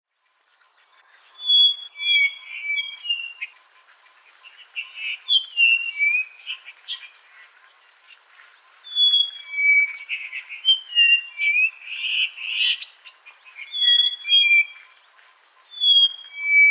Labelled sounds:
Brown-throated Wattle-eye (Platysteira cyanea)
- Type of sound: call, song
- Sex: female, male
- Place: Buhoma, Bwindi Impenetrable Forest, Uganda
- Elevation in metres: 1500
- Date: 2015-03-01 17:10
- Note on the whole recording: Five males changing perch frequently, flicking their wings, singing and calling around a female hidden inside a bush (see XC247571). Habitat: secondary evergreen forest, garden